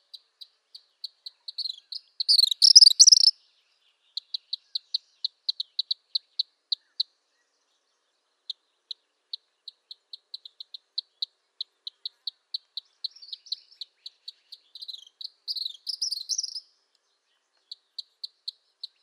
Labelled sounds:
Tropical Kingbird (Tyrannus melancholicus)
- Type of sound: song